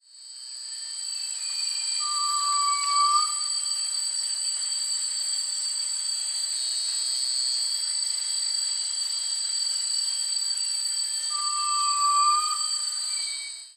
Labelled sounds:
Garnet Pitta (Erythropitta granatina)
- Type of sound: song
- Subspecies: granatina
- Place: Mersing (near Jementah), Johor, Malaysia
- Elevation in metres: 50
- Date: 2018-03-11 10:00